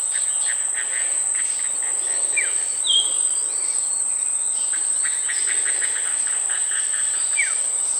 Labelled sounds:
Sunda Teal (Anas gibberifrons)
- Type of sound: call
- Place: Taman Wisata Alam Mangrove Angke Kapuk, Indonesia
- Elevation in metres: 0
- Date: 2019-06-23 09:30
- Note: Pointed microphone at a flock of teals vocalizing in a group Birds were in the water and were moving in a group HPF -6dB